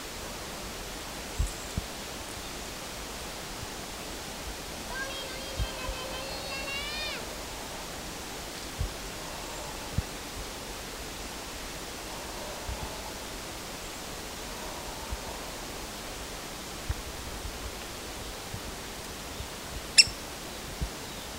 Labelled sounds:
Brown-fronted Woodpecker (Dendrocoptes auriceps)
- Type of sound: call